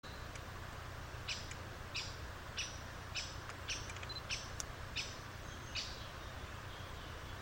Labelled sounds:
Great Spotted Woodpecker (Dendrocopos major)
- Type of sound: call
- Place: Benevento, Provincia di Benevento, Campania, Italy
- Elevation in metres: 110
- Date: 2016-06-15 09:00
- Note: TThe recording was made near the river, in the narrow band of the riparian forest. Could it be a woodpecker? Thanks in advance for your help!